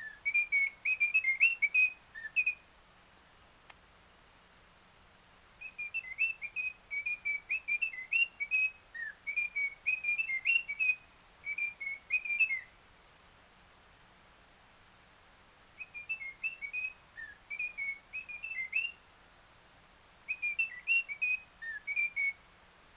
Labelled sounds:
Munchique Wood Wren (Henicorhina negreti)
- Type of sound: song